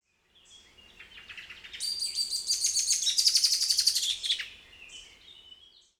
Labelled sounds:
Common Blackbird (Turdus merula)
- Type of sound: alarm call, flight call
- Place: Arrondissement de Limoux (near Nébias), Aude, Occitanie, France
- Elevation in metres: 700
- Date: 2021-05-16 08:55
- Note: dc-r302 + em272 xlr clippy stereo